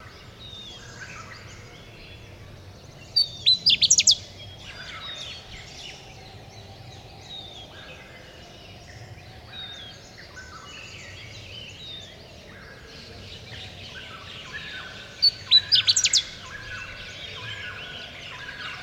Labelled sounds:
Pale-footed Bush Warbler (Urosphena pallidipes)
- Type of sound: song
- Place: Karwapani-Asarori Fireline, Dehradun, Uttarakhand, India
- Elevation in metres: 600
- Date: 2019-04-14 06:30